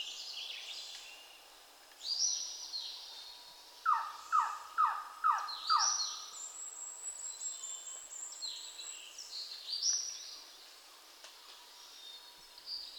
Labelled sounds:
Mountain Trogon (Trogon mexicanus)
- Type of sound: song